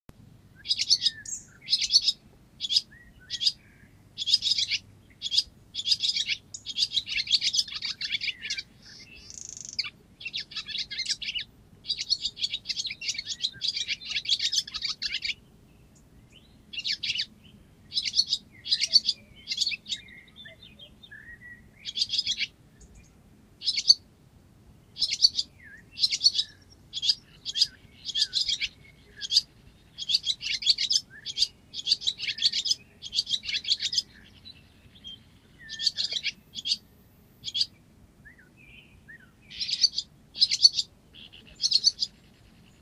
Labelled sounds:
Barn Swallow (Hirundo rustica)
- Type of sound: song
- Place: Oder-Spree (near Spreenhagen), Brandenburg, Germany
- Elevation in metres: 40
- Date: 2019-07-14 04:18
- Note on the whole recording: Sleeping in the reeds